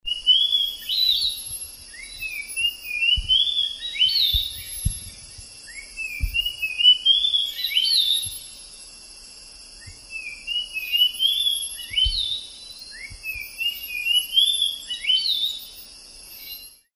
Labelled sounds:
Yellow-wattled Bulbul (Poliolophus urostictus)
- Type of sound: song
- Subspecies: basilanicus
- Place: Baluno Station, Zamboanga Watershed, Mindanao, Philippines
- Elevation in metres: 750
- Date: 2010-04-20 06:29